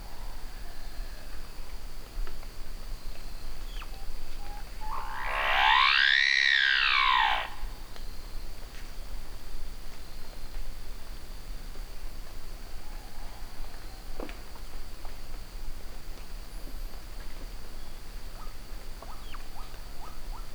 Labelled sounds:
Wattled Guan (Aburria aburri)
- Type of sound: song